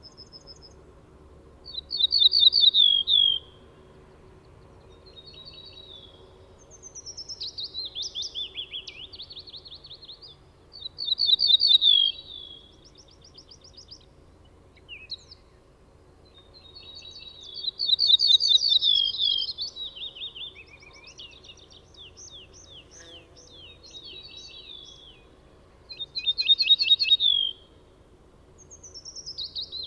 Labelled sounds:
Ortolan Bunting (Emberiza hortulana)